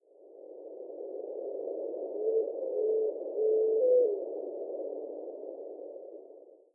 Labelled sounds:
West Peruvian Dove (Zenaida meloda)
- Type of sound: song
- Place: Molinos, Región de Arica y Parinacota, Chile
- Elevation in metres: 950
- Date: 2019-08-04 09:00